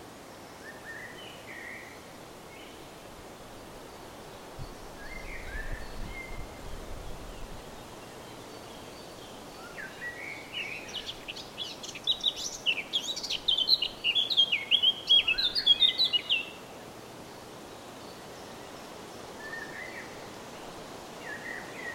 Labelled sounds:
Eurasian Blackcap (Sylvia atricapilla)